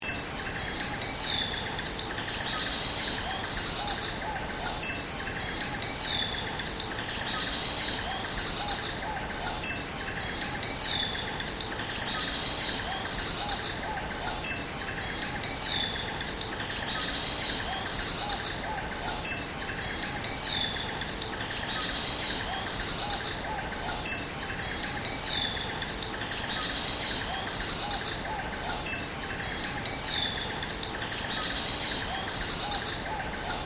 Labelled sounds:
Scarce Swift (Schoutedenapus myoptilus)
- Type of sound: song
- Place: Kimhandu Hill, Kipalu camp, Uluguru South F.R, Morogoro Region, Tanzania
- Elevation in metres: 2145
- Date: 1993-10-22 06:12
- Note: In the background also a turaco may be heard (work in rogres)